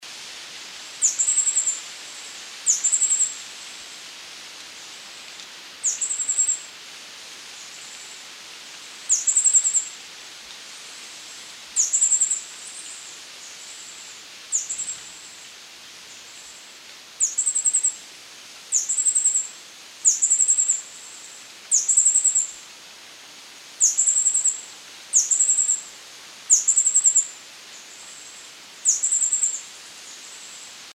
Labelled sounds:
White-chinned Sapphire (Chlorestes cyanus)
- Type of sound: song
- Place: Reserva Natural da Vale do Rio Doce, ES, Brazil
- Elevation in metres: 40
- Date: 2001-01-14 17:35